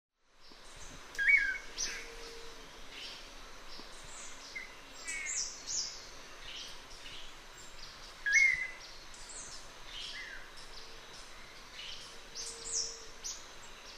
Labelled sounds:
Long-tailed Manakin (Chiroxiphia linearis)
- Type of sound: song
- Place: RNP Los Tarrales, Suchitepéquez, Guatemala
- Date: 2024-02-10 17:00